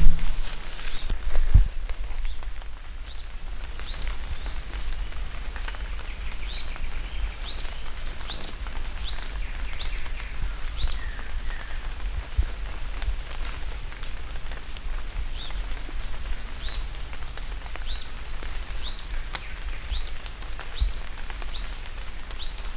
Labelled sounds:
Orange-eyed Flatbill (Tolmomyias traylori)